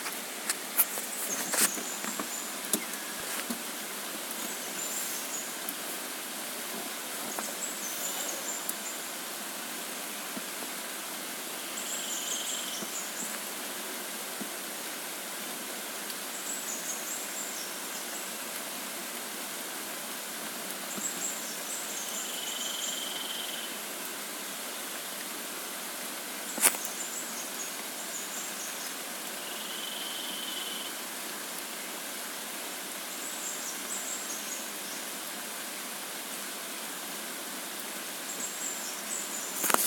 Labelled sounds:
Plain Flowerpecker (Dicaeum minullum)
- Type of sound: song
- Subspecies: olivaceum
- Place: Nimna Tandu Forest, Jalpaiguri, West Bengal, India
- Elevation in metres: 130
- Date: 2022-06-05 07:57
- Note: Indo-Malayan broadleaf forest. Himalayan Foothills. Calling from tree tops